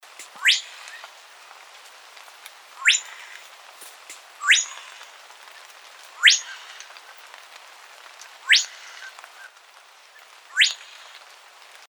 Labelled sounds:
Pollen's Vanga (Xenopirostris polleni)
- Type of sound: call
- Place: Ranomafana National Park, Madagascar
- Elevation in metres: 950
- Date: 2012-11-12